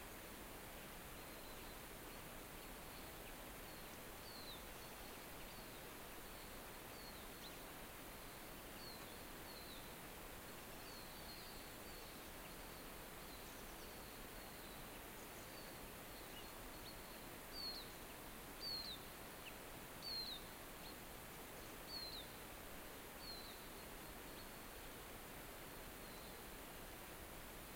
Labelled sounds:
Eurasian Siskin (Spinus spinus)
- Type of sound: flight call
- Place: Dubrava, Brescki rajon, Brest Region, Belarus
- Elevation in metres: 160
- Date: 2021-09-27 06:57